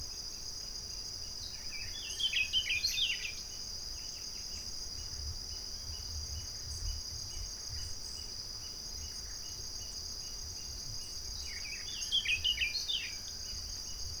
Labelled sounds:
Buff-throated Saltator (Saltator maximus)
- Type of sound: song
- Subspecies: maximus
- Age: adult
- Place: Santa Isabel, São Gonçalo, Rio de Janeiro, Brazil
- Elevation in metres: 100
- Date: 2020-03-06 08:25